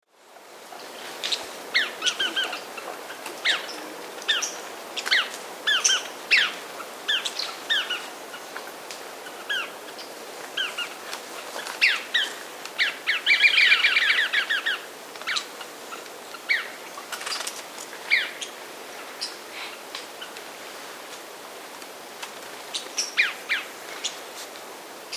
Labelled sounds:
Black-capped Piprites (Piprites pileata)
- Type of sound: call, song
- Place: FLONA de São Francisco de Paula, Rio Grande do Sul, Brazil
- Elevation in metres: 900
- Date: 2015-06-02 16:00
- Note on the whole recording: at least three birds in mixed flock